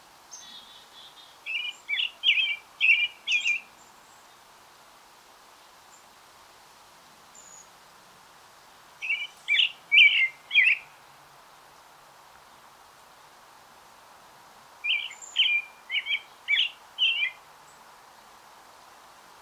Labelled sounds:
American Robin (Turdus migratorius)
- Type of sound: song
- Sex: male
- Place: Willowbrook, Okanagan-Similkameen, British Columbia, Canada
- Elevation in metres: 340
- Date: 2022-07-17 14:10